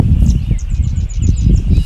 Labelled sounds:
Sedge Wren (Cistothorus stellaris)
- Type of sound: song
- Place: Pelee (near Leamington), Essex County, Ontario, Canada
- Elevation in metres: 180
- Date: 2019-05-07 05:41